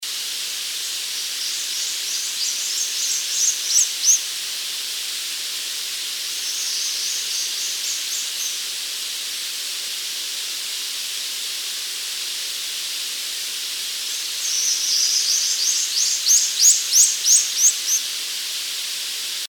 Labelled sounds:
White-collared Swift (Streptoprocne zonaris)
- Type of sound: flight call
- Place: Intervales State Park. Carmo road, Brazil
- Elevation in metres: 900
- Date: 2003-10-08 10:37
- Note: valley bottom in montane forest - natural sounds of several birds flying through the 50 m long tunnel above the Arcão waterfall - visual ID not possible but calls seem to be S. zonaris, not biscutata